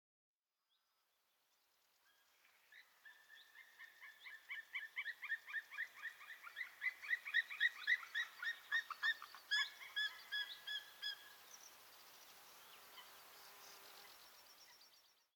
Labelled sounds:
White-tailed Eagle (Haliaeetus albicilla)
- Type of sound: flight call
- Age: adult
- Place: Skåraviken, Nyköping Municipality, Södermanlands län, Sweden
- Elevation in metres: 20
- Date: 2022-06-07
- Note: Grabado en un bosquete en zona abierta cerca de una gran laguna